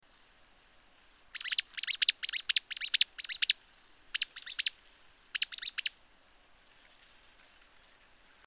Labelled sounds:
Brown-backed Chat-Tyrant (Ochthoeca fumicolor)
- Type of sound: call
- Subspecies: fumicolor
- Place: Parque Nacional Natural Chingaza, Cundinamarca, Colombia
- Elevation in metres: 3300
- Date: 2011-06-06 11:45